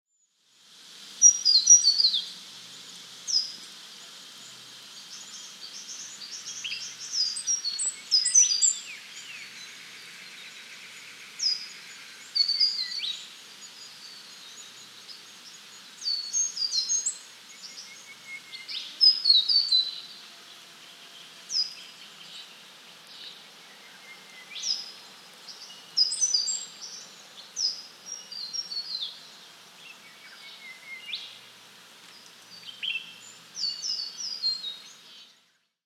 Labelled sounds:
Scarlet Myzomela (Myzomela sanguinolenta)
- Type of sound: song
- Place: Mitchell Park, Cattai National Park, New South Wales, Australia
- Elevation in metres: 10
- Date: 2016-10-25 16:00